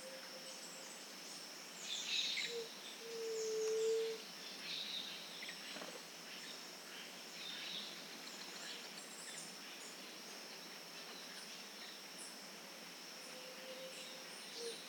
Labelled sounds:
White-tipped Dove (Leptotila verreauxi)
- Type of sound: song